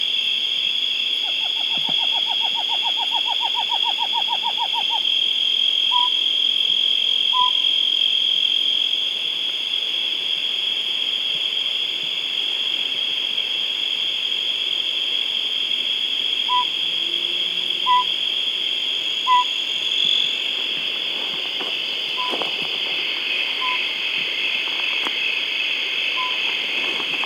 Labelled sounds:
Northern Pygmy Owl (Glaucidium californicum)
- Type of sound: alarm call, call
- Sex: female, male
- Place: Red Box to Valley Forge Campground, Angeles National Forest, Los Angeles County, California, United States
- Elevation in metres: 1200
- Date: 2019-08-30 19:59
- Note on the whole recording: Rapid and slow pygmy owl toots heard shortly after I whistled an imitation of a northern pygmy owl. Habitat: deep in an east-west canyon that partially burned in 2009; numerous canyon live oaks, California sycamores, California Bay, bigleaf maples, bigcone Douglas-firs, and chaparral. Equipment: Sony PCM-M10, Sennheiser ME62, and a Telinga 22 inch parabola